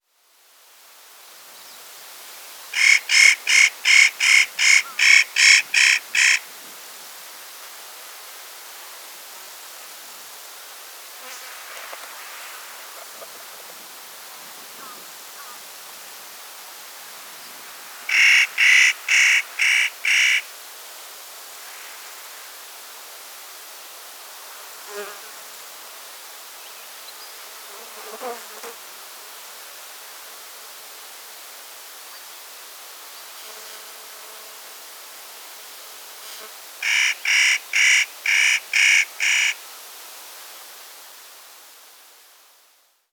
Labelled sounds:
Spotted Nutcracker (Nucifraga caryocatactes)
- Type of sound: call
- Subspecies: interdicta
- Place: 西灵山(West Lingshan), Hebei, China
- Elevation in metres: 2270
- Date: 2023-07-01 11:02